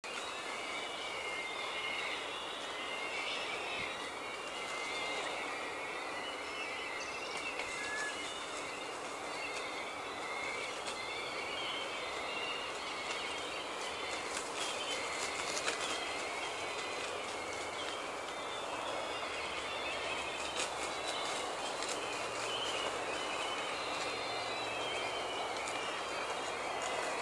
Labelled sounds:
Black Kite (Milvus migrans)
- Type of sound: alarm call
- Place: Mate Asher (near Kiryat Bialik), North District, Israel
- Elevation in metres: 10
- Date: 2013-10-06 18:30